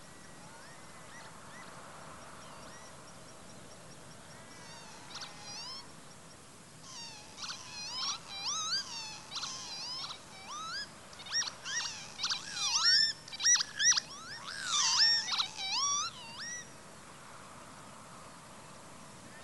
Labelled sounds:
Northern Lapwing (Vanellus vanellus)
- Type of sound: nocturnal flight call